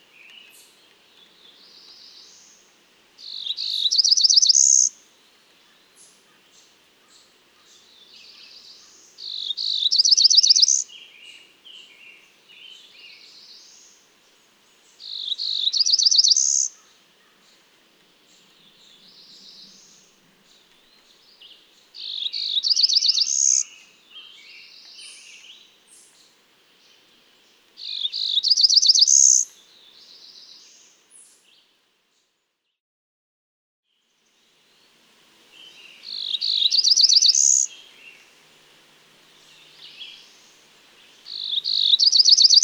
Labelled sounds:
Cerulean Warbler (Setophaga cerulea)
- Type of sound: song